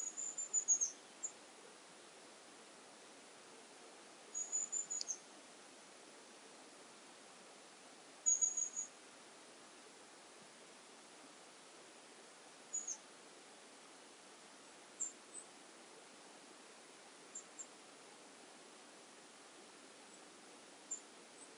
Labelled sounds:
European Crested Tit (Lophophanes cristatus)
- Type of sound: call